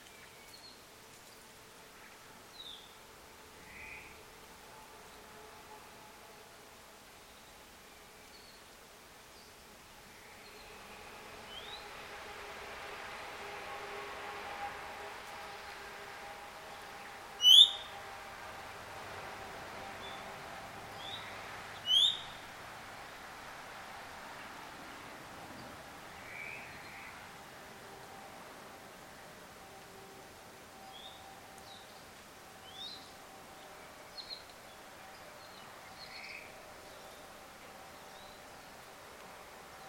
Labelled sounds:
Iiwi (Drepanis coccinea)
- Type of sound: call
- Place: Kipuka 21, Big Island, Hawaii, United States
- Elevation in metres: 1700
- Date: 2017-08-20 12:36
- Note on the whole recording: Bird viewed sufficiently clearly to see it open and close its beak as it made the loudest call in the recording. SNR≤48dB. Sony PCM-M10 internal microphones with Reinhardt windscreen